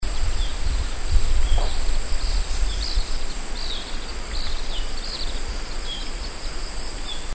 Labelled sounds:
Silver-rumped Spinetail (Rhaphidura leucopygialis)
- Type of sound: flight call
- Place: Ulu Mudah, Kedah (nr Earth Lodge), Malaysia
- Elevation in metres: 120
- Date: 2011-11-13 15:00
- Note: A group of at least 60 chasing each other around